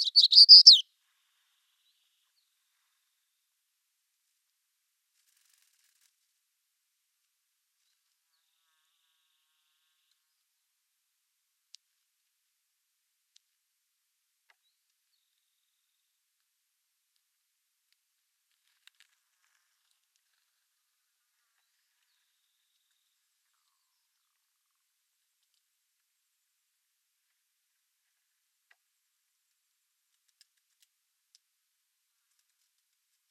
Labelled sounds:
Black-throated Grey Warbler (Setophaga nigrescens)